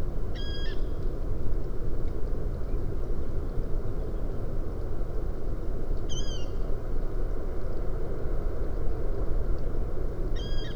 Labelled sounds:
Water Rail (Rallus aquaticus)
- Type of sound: call